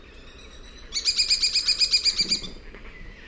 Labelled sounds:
Malagasy Kestrel (Falco newtoni)
- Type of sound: call
- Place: Berenty Private Reserve, spiny forest, Madagascar
- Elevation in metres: 120
- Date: 2017-11-24 14:00